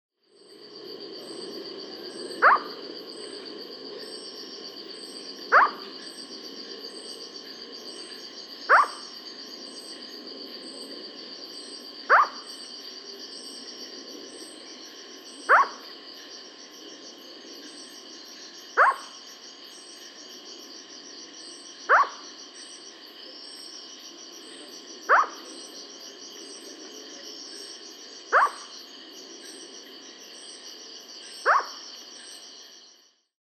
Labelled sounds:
Indian Scops Owl (Otus bakkamoena)
- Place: Bengaluru, Bangalore Urban, Karnataka, India
- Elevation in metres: 900
- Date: 2021-06-21 04:00